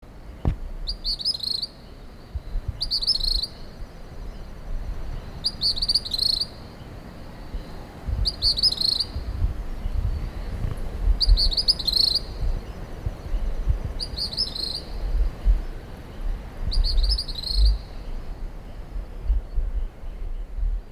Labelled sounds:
Grey Kingbird (Tyrannus dominicensis)
- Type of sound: song
- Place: Puerto Plata, Dominican Republic
- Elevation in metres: 60
- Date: 2015-01-22 09:00